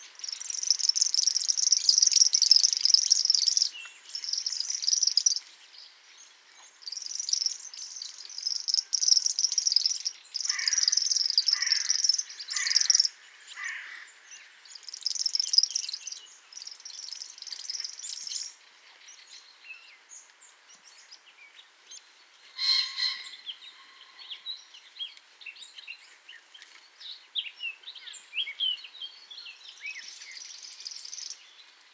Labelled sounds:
Common Grasshopper Warbler (Locustella naevia)
- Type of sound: song
- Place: Rogliano, Haute-Corse, Corse, France
- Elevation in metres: 0
- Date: 2019-04-13 07:00